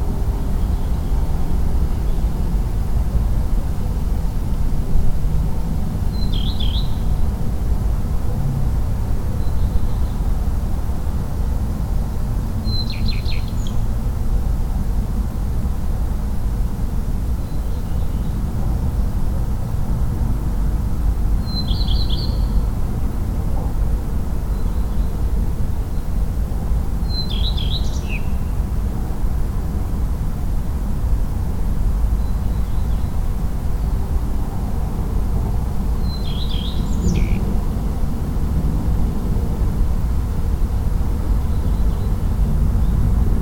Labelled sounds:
Common Redstart (Phoenicurus phoenicurus)
- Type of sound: song